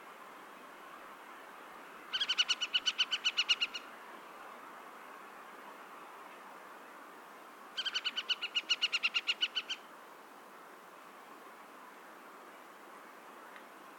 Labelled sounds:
Hen Harrier (Circus cyaneus)
- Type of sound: alarm call